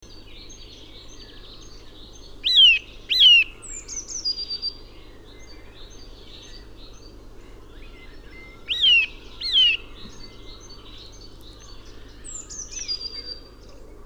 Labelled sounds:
Eurasian Nuthatch (Sitta europaea)
- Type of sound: song
- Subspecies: europaea
- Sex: male
- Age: adult
- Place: Riguldi / Rickul, Lääne-Nigula Parish, Lääne maakond, Estonia
- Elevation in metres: 10
- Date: 2021-03-26 07:30
- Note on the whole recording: Singing on the top of the nest tree